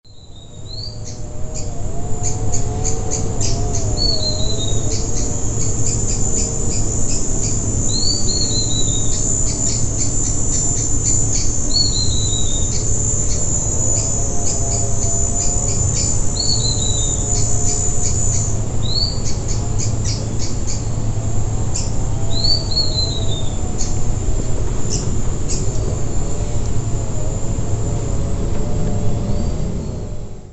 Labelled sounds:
Brown-capped Tyrannulet (Ornithion brunneicapillus)
- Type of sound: song
- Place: San Vicente de Chucurí, Santander, Colombia
- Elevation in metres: 380
- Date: 2020-09-28 13:30